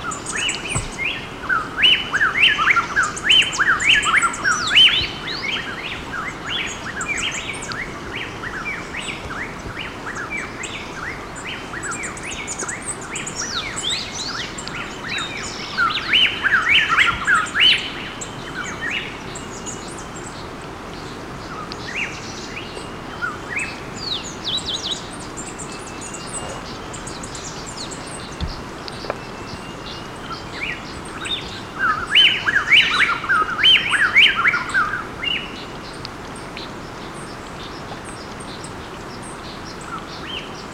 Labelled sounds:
Plain-tailed Wren (Pheugopedius euophrys)
- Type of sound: song